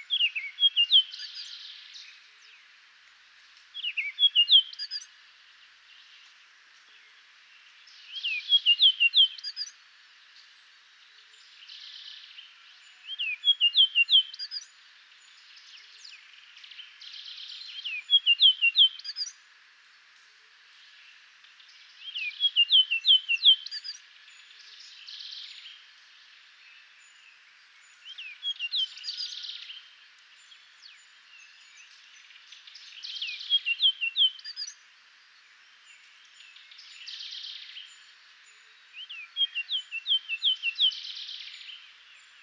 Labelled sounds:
Chiguanco Thrush (Turdus chiguanco)
- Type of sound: song